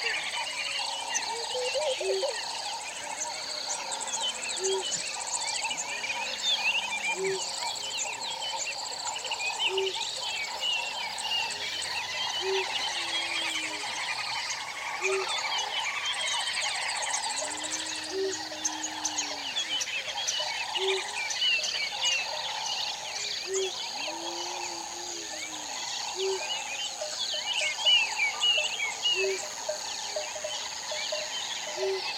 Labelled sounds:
Streaky-breasted Flufftail (Sarothrura boehmi)
- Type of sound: song